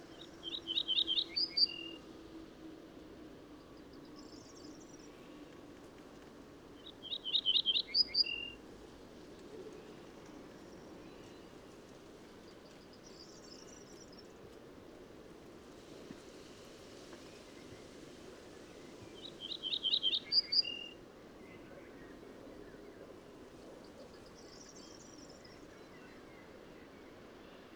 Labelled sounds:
Ortolan Bunting (Emberiza hortulana)
- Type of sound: song
- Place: Sekulovo, Dulovo, Silistra, Bulgaria
- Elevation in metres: 260
- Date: 2013-05-07 10:00